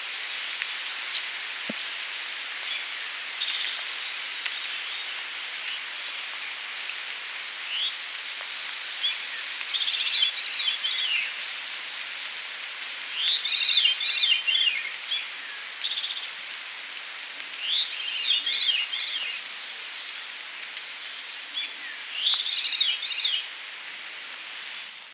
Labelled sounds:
Veery (Catharus fuscescens)